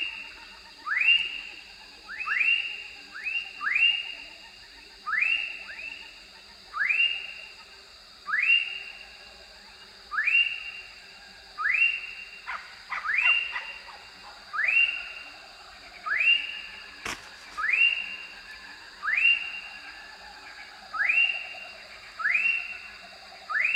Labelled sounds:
Blue-faced Honeyeater (Entomyzon cyanotis)
- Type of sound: song